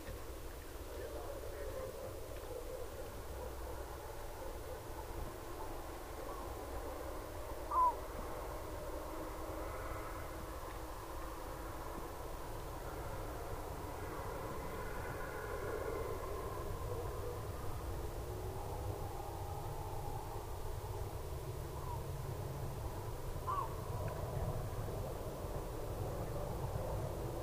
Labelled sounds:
Eurasian Bittern (Botaurus stellaris)
- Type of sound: call